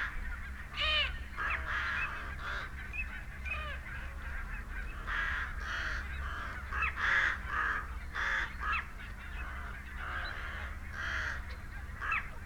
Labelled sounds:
Rook (Corvus frugilegus)